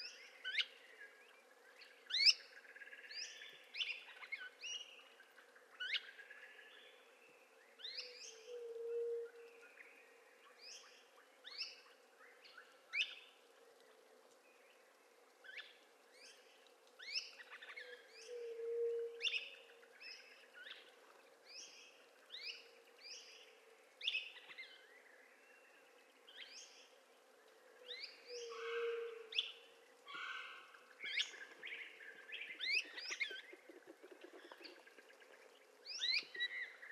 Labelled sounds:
White-tipped Dove (Leptotila verreauxi)
- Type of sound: song